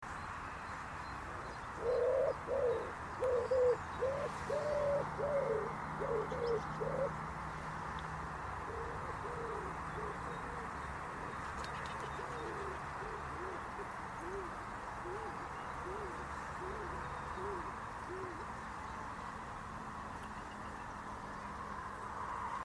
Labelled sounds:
Common Wood Pigeon (Columba palumbus)
- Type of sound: call, song
- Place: Genneper Parken, Eindhoven, Noord-Brabant, Netherlands
- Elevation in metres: 20
- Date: 2019-04-19 16:18